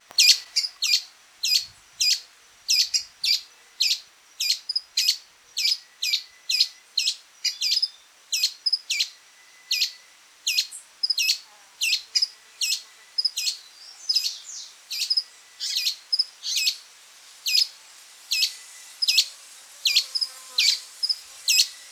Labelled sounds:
Sooty-fronted Spinetail (Synallaxis frontalis)
- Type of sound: alarm call
- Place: Agudos, State of São Paulo, Brazil
- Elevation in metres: 650
- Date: 2019-01-09 09:30